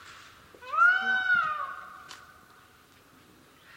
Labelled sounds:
Green Peafowl (Pavo muticus)
- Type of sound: call
- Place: Tambon Ban Pao, Amphoe Mae Taeng, Chang Wat Chiang Mai, Thailand
- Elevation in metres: 600
- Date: 2015-02-19 17:00